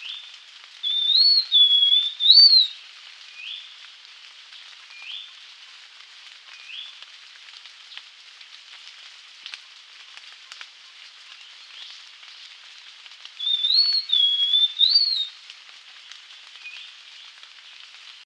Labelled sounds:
Grey-headed Babbler (Stachyris poliocephala)
- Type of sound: song
- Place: Danum Valley Field Centre, Danum Valley, Sabah, Borneo, Malaysia
- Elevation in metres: 160
- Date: 2019-03-20 08:51